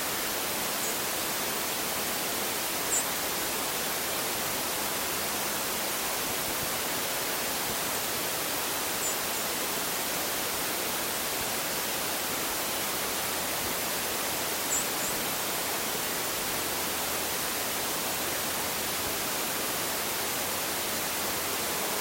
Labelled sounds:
Song Sparrow (Melospiza melodia)
- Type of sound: flight call